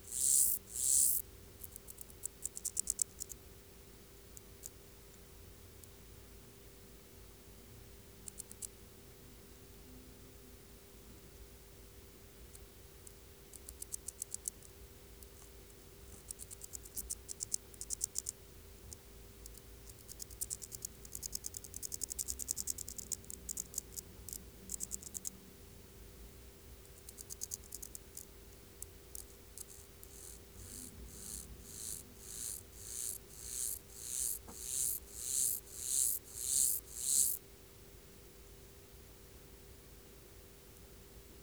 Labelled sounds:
Mottled Grasshopper (Myrmeleotettix maculatus)